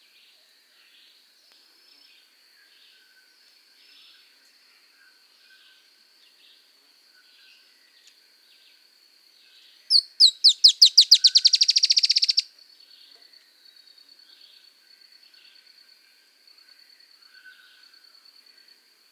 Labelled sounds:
Dusky-tailed Antbird (Drymophila malura)
- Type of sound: song